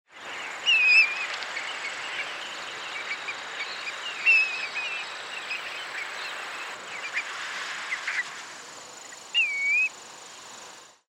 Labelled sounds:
Grey Plover (Pluvialis squatarola)
- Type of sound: call
- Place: Bombay Hook NWR, Smyrna, Kent County, Delaware, United States
- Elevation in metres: 0
- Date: 2017-10-24 12:00
- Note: A few calls in flight